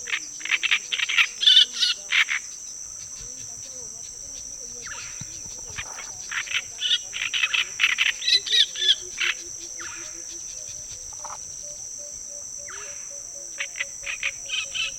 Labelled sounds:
Great Reed Warbler (Acrocephalus arundinaceus)
- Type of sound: song